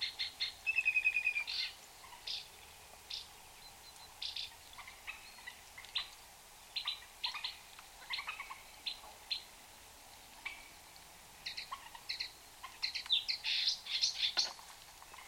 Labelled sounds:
Common Moorhen (Gallinula chloropus)